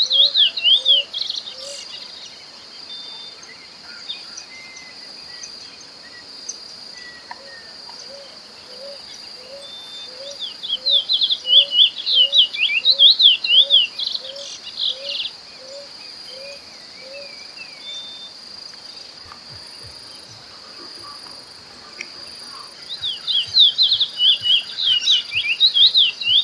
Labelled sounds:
Chestnut-bellied Seed Finch (Sporophila angolensis)
- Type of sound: song